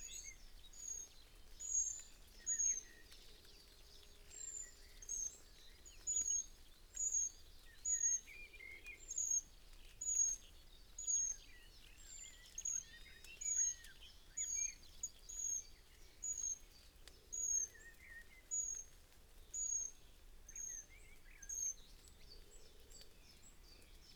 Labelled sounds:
Eurasian Treecreeper (Certhia familiaris)
- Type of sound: call